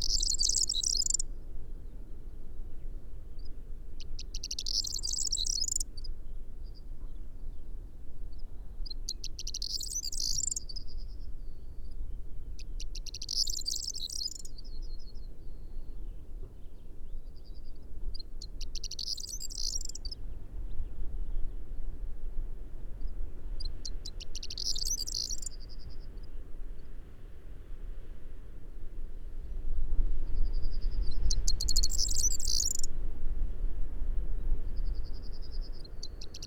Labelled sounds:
Corn Bunting (Emberiza calandra)
- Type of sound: song